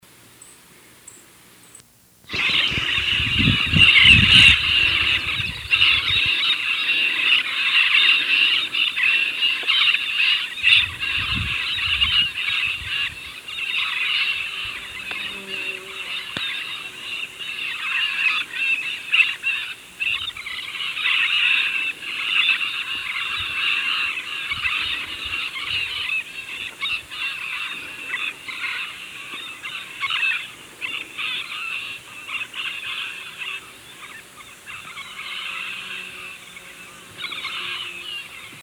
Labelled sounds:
Golden-plumed Parakeet (Leptosittaca branickii)
- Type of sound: flight call
- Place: Morona-Santiago: Páramo de Matanga, Ecuador
- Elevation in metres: 3300
- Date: 1992-11-15 7:10